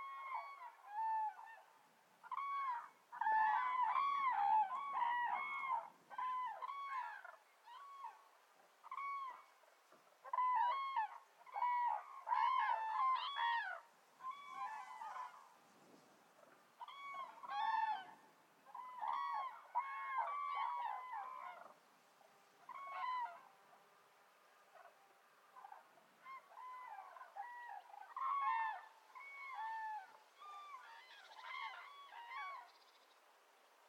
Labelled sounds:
Common Crane (Grus grus)
- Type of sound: call